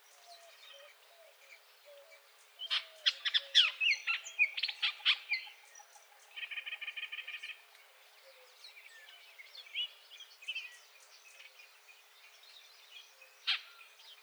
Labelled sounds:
Bullock's Oriole (Icterus bullockii)